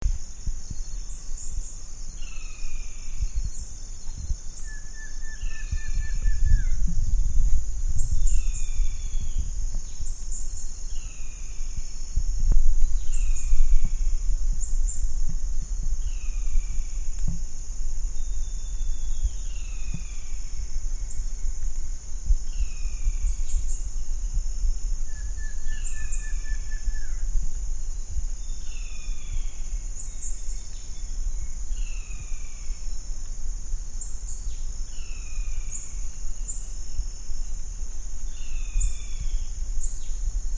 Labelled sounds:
White-shouldered Tanager (Loriotus luctuosus)
- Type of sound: call
- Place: Ramal Icuriã, Assis Brasil, Acre, Brazil
- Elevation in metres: 320
- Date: 2013-06-26 07:30